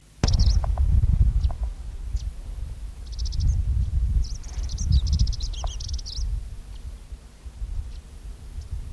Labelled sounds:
Rufous-breasted Accentor (Prunella strophiata)
- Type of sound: call, song
- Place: Jiuzhaigou, China
- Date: 1999-05-26
- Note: Previously published on AVoCet as AV5543. Certainty: 100%. ID determined by: not specifically indicated; recordist normally sees birds recorded and indicates if any question; call notes match XC cuts. GPS: xeno-canto